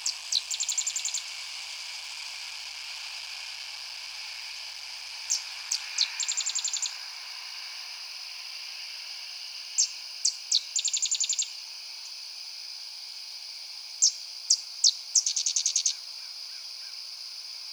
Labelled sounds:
Sedge Wren (Cistothorus stellaris)
- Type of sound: song